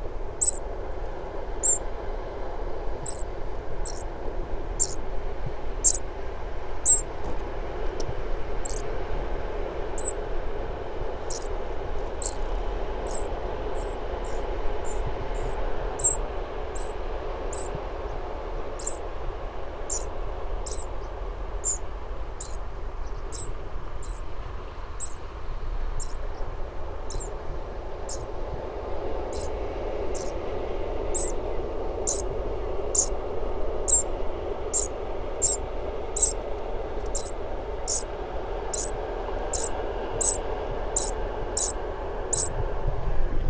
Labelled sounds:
Eurasian Wren (Troglodytes troglodytes)
- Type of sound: call